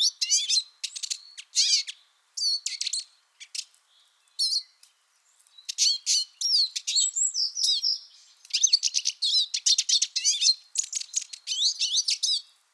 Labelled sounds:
Eurasian Siskin (Spinus spinus)
- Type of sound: song